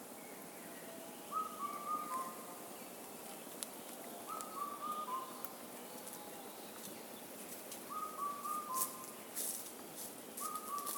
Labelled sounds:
Indian Cuckoo (Cuculus micropterus)
- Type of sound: song